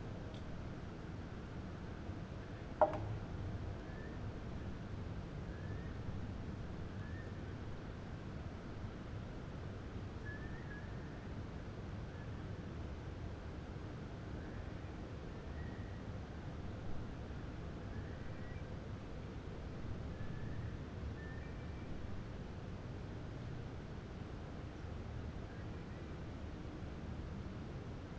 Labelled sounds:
Eurasian Curlew (Numenius arquata)
- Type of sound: flight call